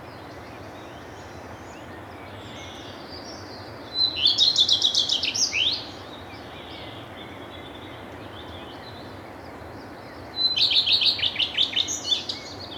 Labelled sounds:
Common Redstart (Phoenicurus phoenicurus)
- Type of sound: song